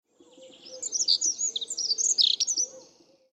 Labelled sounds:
Dunnock (Prunella modularis)
- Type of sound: song
- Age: adult
- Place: Touza das Aceñas, O Carreirón, Arousa, Pontevedra, Galicia, Spain
- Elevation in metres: 0
- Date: 2022-04-30 12:00